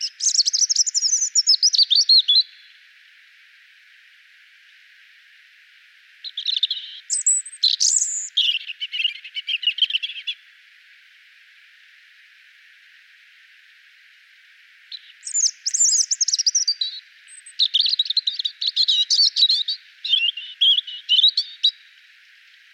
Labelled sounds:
European Robin (Erithacus rubecula)
- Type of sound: song